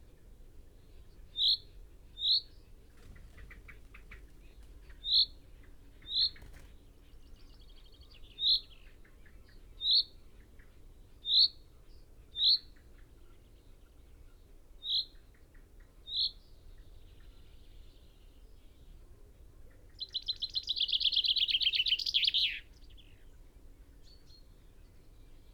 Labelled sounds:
Common Chaffinch (Fringilla coelebs)